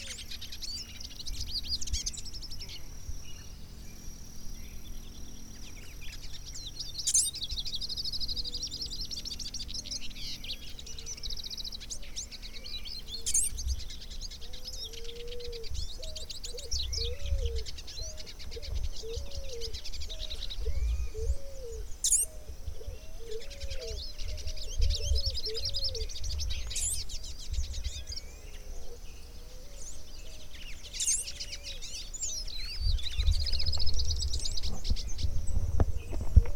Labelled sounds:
Hooded Siskin (Spinus magellanicus)
- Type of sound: song